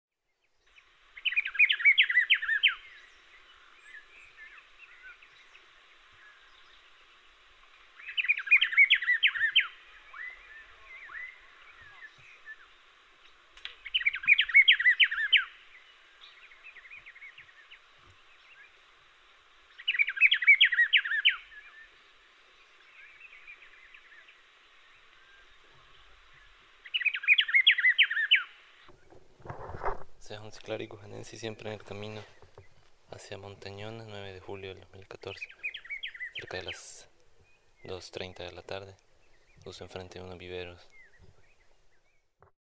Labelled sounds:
Rufous-browed Peppershrike (Cyclarhis gujanensis)
- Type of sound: song
- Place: Area Natural Protegida La Montañona, Chalatenango, El Salvador
- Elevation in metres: 1400
- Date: 2014-07-09 14:30
- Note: Amplified recording. Recorded at calle a Bosque Histórico La Montañona